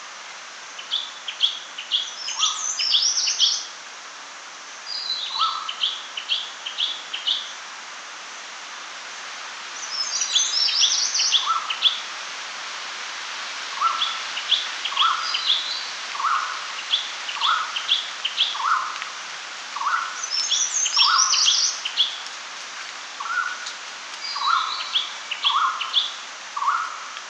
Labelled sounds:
Clicking Shrike-babbler (Pteruthius intermedius)
- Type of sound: song